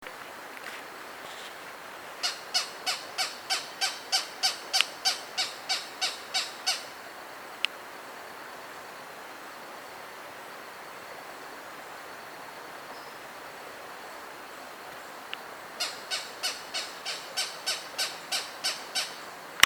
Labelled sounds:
Bicolored Hawk (Accipiter bicolor)
- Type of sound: alarm call
- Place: Itamonte, Itamonte, Minas Gerais, Brazil
- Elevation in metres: 1600
- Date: 2014-11-24 10:10